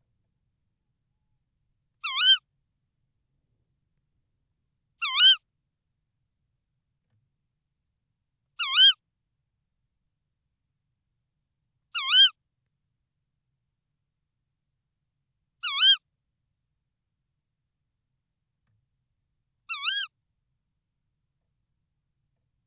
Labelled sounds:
Tawny Owl (Strix aluco)